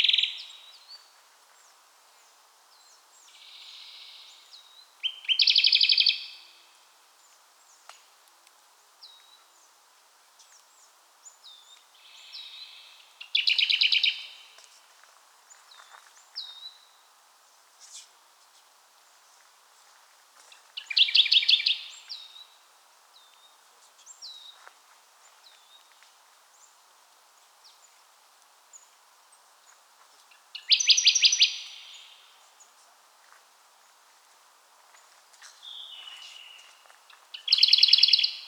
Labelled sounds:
Radde's Warbler (Phylloscopus schwarzi)
- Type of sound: song